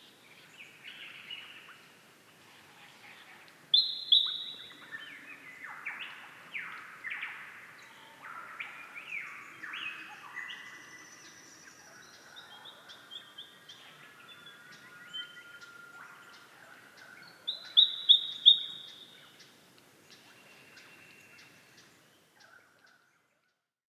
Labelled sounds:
White-throated Treecreeper (Cormobates leucophaea)
- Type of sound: call